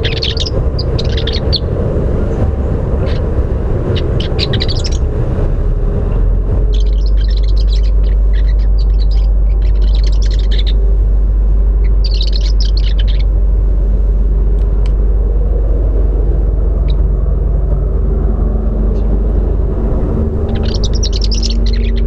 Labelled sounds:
Marsh Wren (Cistothorus palustris)